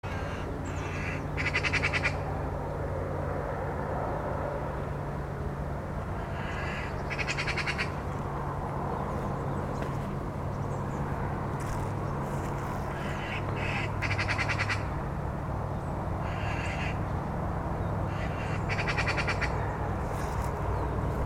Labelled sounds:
Eurasian Magpie (Pica pica)
- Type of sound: call
- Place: Zvenigovsky District, Chuvashia, Russian Federation
- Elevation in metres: 60
- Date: 2019-06-24 09:30